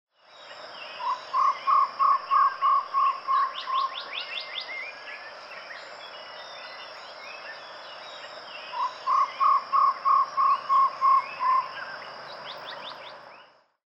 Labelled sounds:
Chestnut-backed Owlet (Glaucidium castanotum)
- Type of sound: song
- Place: Kudawa area, Sri Lanka
- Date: 2016-03-31 6:00